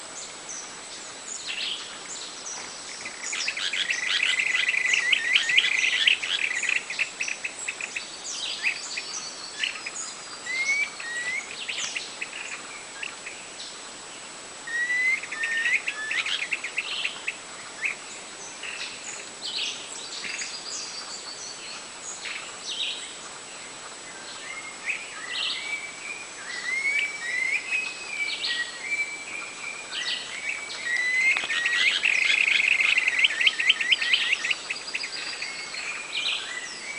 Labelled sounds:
Planalto Tyrannulet (Phyllomyias fasciatus)
- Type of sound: song
- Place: Vidal Ramos, Santa Catarina, Brazil
- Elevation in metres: 360
- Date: 2011-10-23 06:45